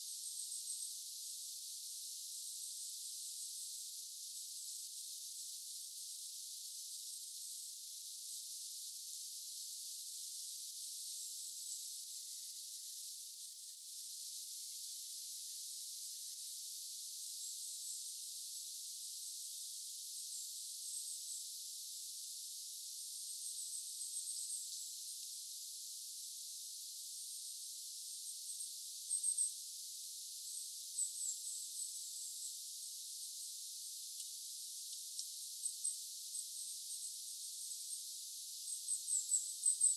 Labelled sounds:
Goldcrest (Regulus regulus)
- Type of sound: call